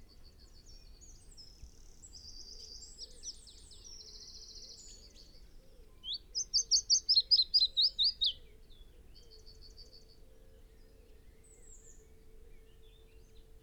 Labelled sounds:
Willow Warbler (Phylloscopus trochilus)